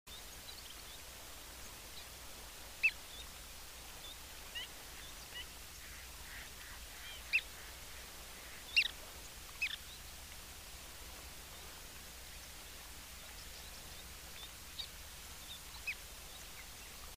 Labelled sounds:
Kentish Plover (Charadrius alexandrinus)
- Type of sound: call
- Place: salinas de bonanza, sanlúcar de barrameda, cádiz, andalucía, Spain
- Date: 2016-08-07